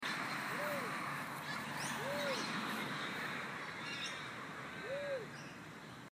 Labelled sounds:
Crested Pigeon (Ocyphaps lophotes)
- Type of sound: call
- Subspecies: lophotes
- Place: Moreland (near Coburg), Victoria, Australia
- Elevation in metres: 60
- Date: 2015-09-18 07:20
- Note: A bird calling while sitting on a nest in a tree beside Moreland Railway Station